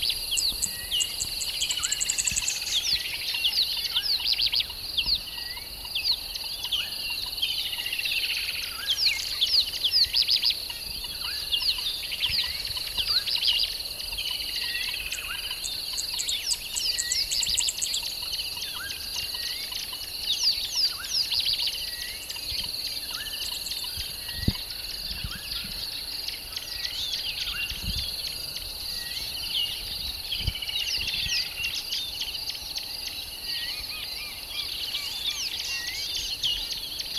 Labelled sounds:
Woodland Kingfisher (Halcyon senegalensis)
- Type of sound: call